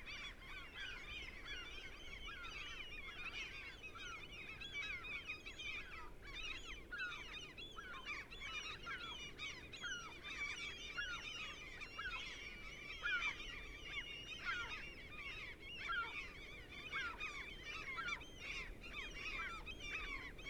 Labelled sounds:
Common Gull (Larus canus)
- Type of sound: flight call